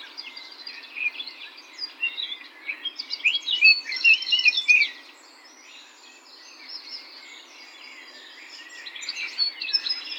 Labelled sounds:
European Goldfinch (Carduelis carduelis)